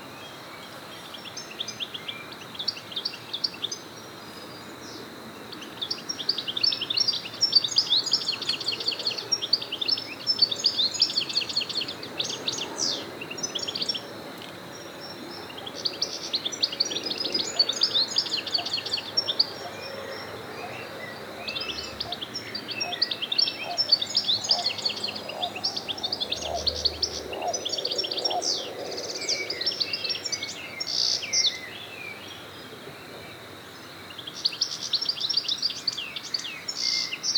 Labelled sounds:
European Goldfinch (Carduelis carduelis)
- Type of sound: song